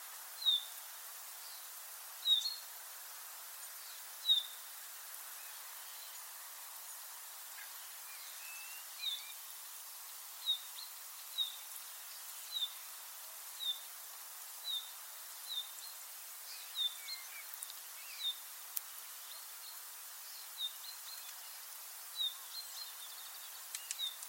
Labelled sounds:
Common Chaffinch (Fringilla coelebs)
- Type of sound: call
- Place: Estuário do Âncora, Caminha, Viana do Castelo, Portugal
- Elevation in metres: 0
- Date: 2021-07-03 10:52